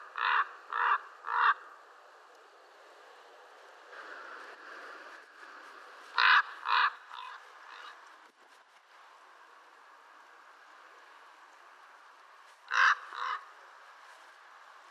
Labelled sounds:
Northern Raven (Corvus corax)